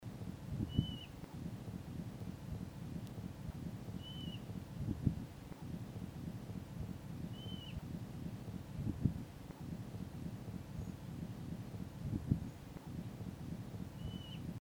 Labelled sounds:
Mistletoe Tyrannulet (Zimmerius parvus)
- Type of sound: song
- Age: adult
- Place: Alto Barrantes, Calle Varela, San Ramón, Provincia de Alajuela, Costa Rica
- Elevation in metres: 1200
- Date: 2020-02-28 10:00